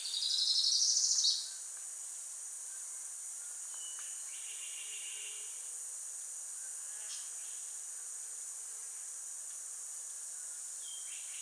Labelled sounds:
Tropical Parula (Setophaga pitiayumi)
- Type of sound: song